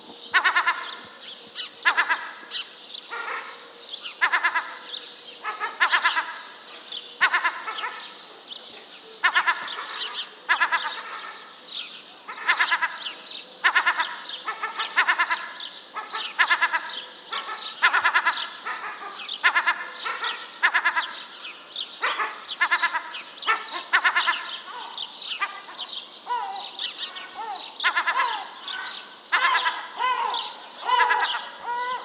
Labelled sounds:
Yellow-legged Gull (Larus michahellis)
- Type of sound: call, flight call
- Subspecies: michahellis
- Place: Alvor, Portimão, Faro, Portugal
- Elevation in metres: 40
- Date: 2019-06-28 06:00
- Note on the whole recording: adult sitting on rooftop giving "laughter" call, other birds flying around it answering with short "laughter" calls and other calls